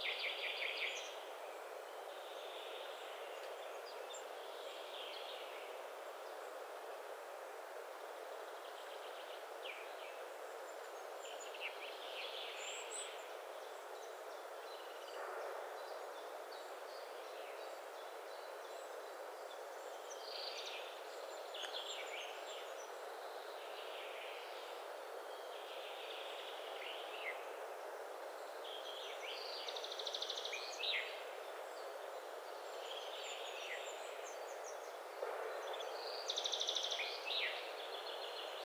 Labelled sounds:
European Crested Tit (Lophophanes cristatus)